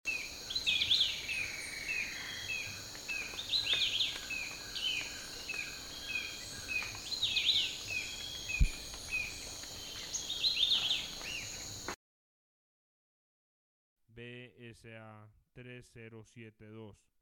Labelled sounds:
Dusky-capped Greenlet (Pachysylvia hypoxantha)
- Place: PNN Chiribiquete, cuñaré, Colombia
- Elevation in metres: 350
- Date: 2000-01-11